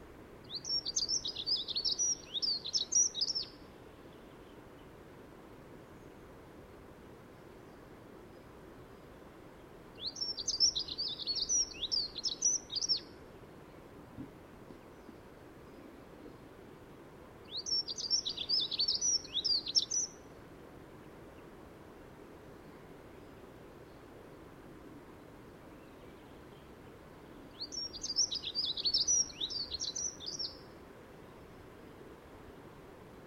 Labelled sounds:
Dunnock (Prunella modularis)
- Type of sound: song